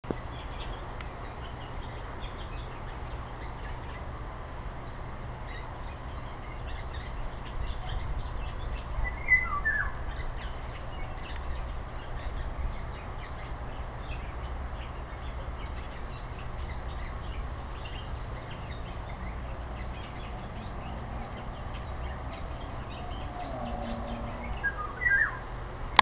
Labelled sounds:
Eurasian Golden Oriole (Oriolus oriolus)
- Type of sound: song
- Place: Simferopol, Ukraine
- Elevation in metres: 260
- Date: 2018-06-07 10:30